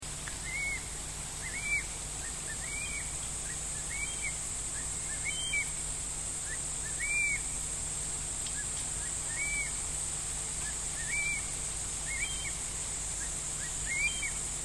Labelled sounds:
Black Hawk-Eagle (Spizaetus tyrannus)
- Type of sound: call
- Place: Parque do Zizo, Sao Paulo State, Brazil
- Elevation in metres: 630
- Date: 2005-11-22 16:40
- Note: a pair flying over the forest